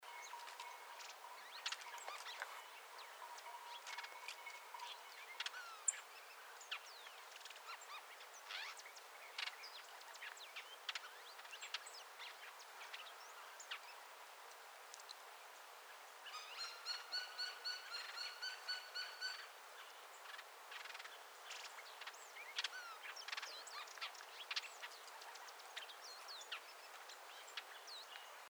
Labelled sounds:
Hooded Oriole (Icterus cucullatus)
- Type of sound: song
- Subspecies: trochiloides
- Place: Caduaño, Baja California Sur, Mexico
- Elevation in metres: 200
- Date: 2019-02-22 11:37
- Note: not seen; singing very softly from inside a flowering acacia